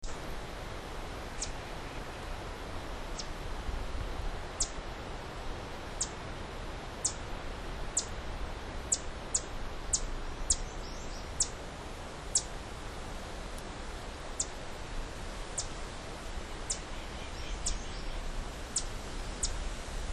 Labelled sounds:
American Redstart (Setophaga ruticilla)
- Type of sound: call
- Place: South of Dawson Creek, British Columbia, Canada
- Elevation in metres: 650
- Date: 2010-06-30 14:25
- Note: Calls from adult female on breeding territory